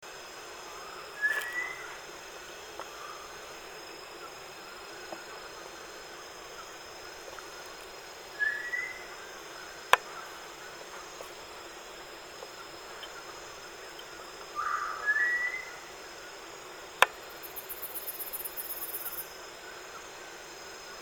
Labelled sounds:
Cinereous Tinamou (Crypturellus cinereus)
- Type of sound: call
- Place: Purus River, Boca do Acre, State of Amazonas, Brazil
- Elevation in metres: 150
- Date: 2016-05-20 06:30
- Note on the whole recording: FCF01664- Fonoteca Casa da Floresta